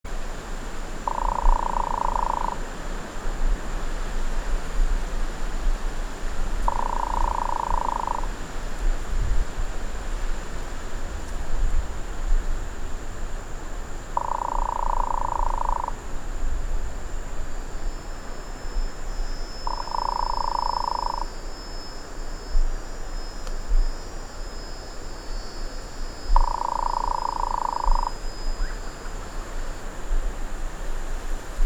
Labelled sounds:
Kaempfer's Woodpecker (Celeus obrieni)
- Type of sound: drumming
- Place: Grajaú, Maranhão, Brazil
- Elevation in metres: 260
- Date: 2012-06-13 09:00